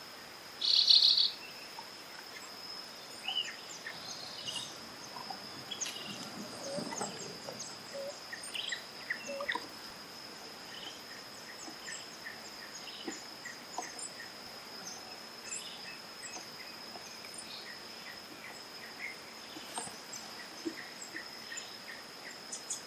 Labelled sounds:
Rufous-bellied Euphonia (Euphonia rufiventris)
- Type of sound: song
- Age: adult
- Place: Sinop, Cascalheiras - Mato Grosso, Brazil
- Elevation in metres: 340
- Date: 2022-09-19 8:10
- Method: in the hand